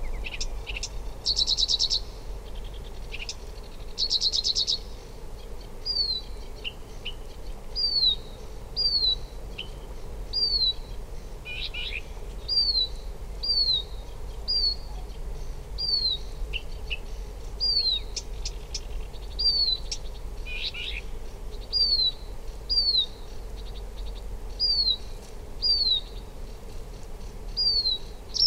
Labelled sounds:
Blyth's Reed Warbler (Acrocephalus dumetorum)